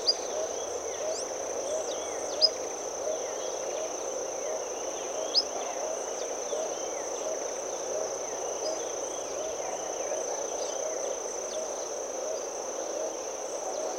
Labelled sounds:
Plain-breasted Ground Dove (Columbina minuta)
- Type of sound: song